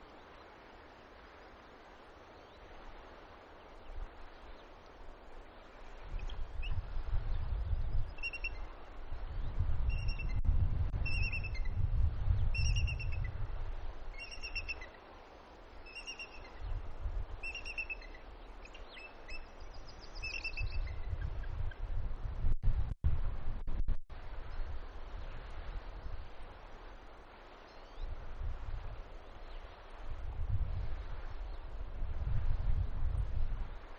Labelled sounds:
Bald Eagle (Haliaeetus leucocephalus)
- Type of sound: call
- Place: Walker Lake Swan Island, Alaska, United States
- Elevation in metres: 218
- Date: 2014-06-16